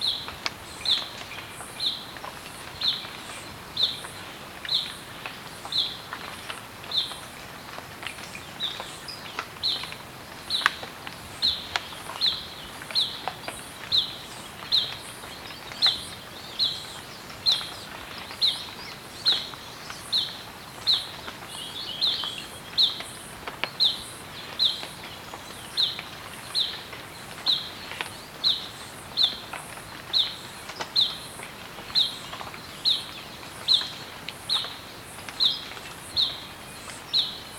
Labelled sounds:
Orange-banded Flycatcher (Nephelomyias lintoni)
- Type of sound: dawn song